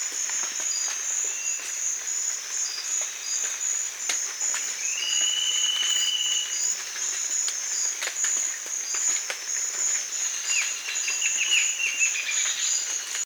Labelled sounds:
Spix's Warbling Antbird (Hypocnemis striata)
- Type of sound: song